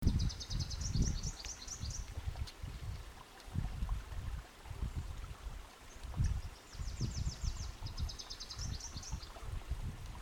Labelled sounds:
Rufous-capped Warbler (Basileuterus rufifrons)
- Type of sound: song
- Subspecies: caudatus
- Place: Hunter Canyon, Cochise County, Arizona, United States
- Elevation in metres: 1900
- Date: 2015-09-07 11:40